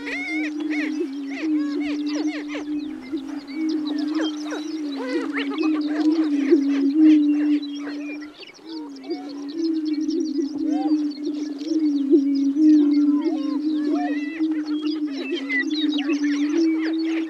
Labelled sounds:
Greater Prairie Chicken (Tympanuchus cupido)
- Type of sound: song